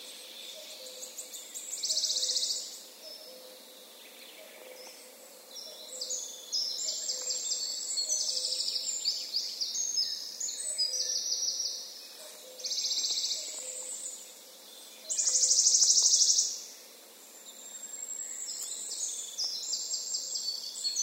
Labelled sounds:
Wood Warbler (Phylloscopus sibilatrix)
- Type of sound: song